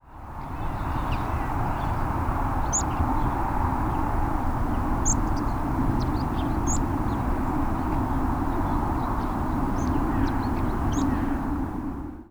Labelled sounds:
Water Pipit (Anthus spinoletta)
- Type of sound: flight call
- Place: Gemeinde Koblach (near Koblach), Feldkirch, Vorarlberg, Austria
- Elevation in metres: 420
- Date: 2022-12-03 10:30
- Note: ZOOM H4n Pro + Rode NTG1 unmodified, normalized - 10dB